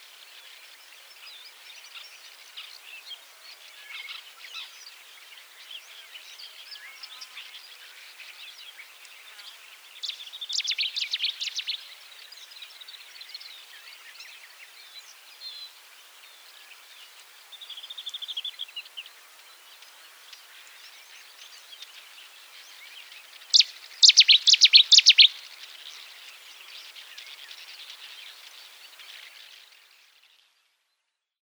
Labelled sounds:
Cetti's Warbler (Cettia cetti)
- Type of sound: song